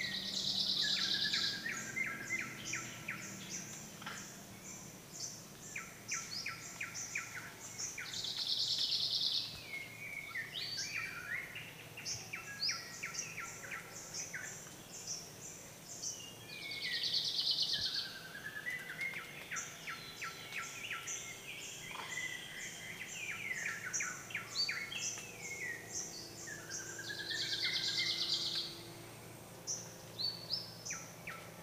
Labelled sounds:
Arctic Warbler (Phylloscopus borealis)
- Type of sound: song